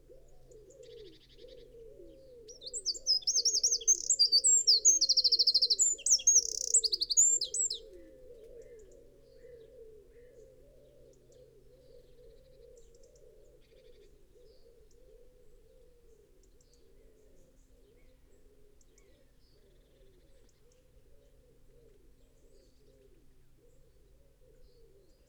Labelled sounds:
Eurasian Wren (Troglodytes troglodytes)
- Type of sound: song
- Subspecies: troglodytes
- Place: Ryedale District (near West Lutton), North Yorkshire, England, United Kingdom
- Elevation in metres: 100
- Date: 2022-07-22 06:32